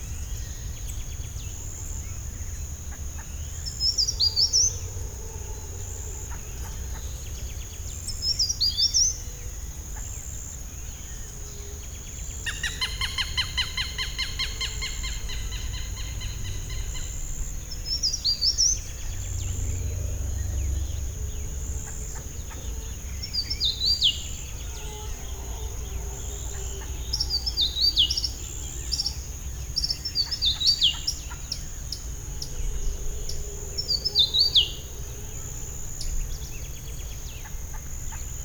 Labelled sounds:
Isthmian Wren (Cantorchilus elutus)
- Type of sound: song